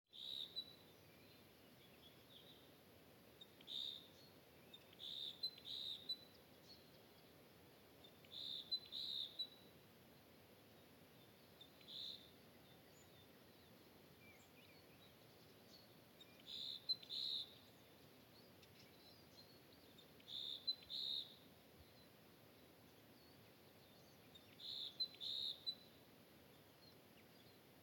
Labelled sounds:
Red Crossbill (Loxia curvirostra)
- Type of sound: song
- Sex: male
- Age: adult
- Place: San Giovanni in Fiore, Province of Cosenza, Calabria, Italy
- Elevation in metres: 1400
- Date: 2024-03-16 15:55